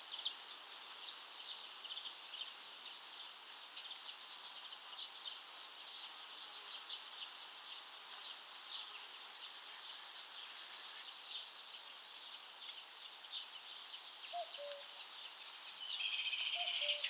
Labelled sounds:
Eurasian Tree Sparrow (Passer montanus)